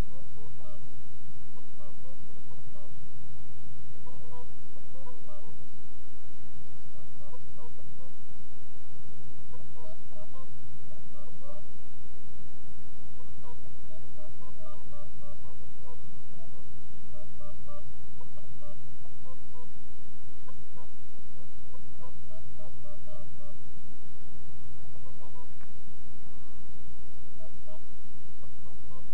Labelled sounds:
Whooper Swan (Cygnus cygnus)
- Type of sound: nocturnal flight call